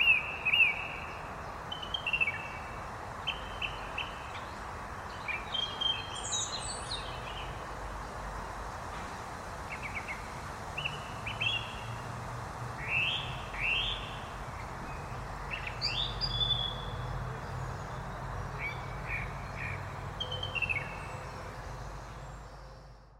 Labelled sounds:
Song Thrush (Turdus philomelos)
- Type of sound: song